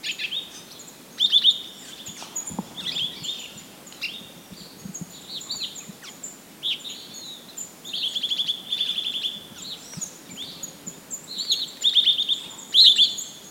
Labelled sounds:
Thick-billed Euphonia (Euphonia laniirostris)